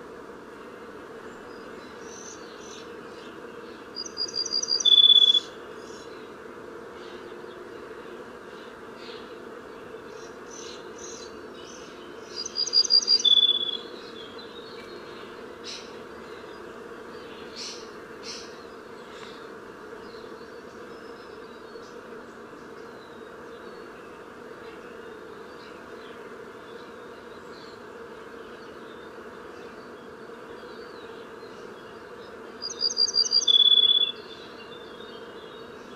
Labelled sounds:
Ortolan Bunting (Emberiza hortulana)
- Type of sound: song